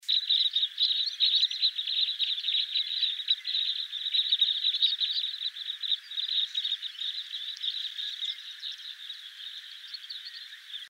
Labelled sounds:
Red Crossbill (Loxia curvirostra)
- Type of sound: flight call
- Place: Lümanda vald, Saaremaa, Estonia
- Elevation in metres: 0
- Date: 2017-05-25 10:35